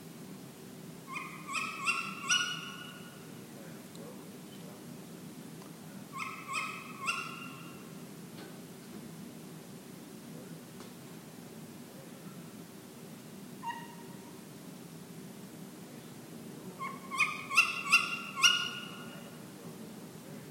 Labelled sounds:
Tawny Owl (Strix aluco)
- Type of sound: call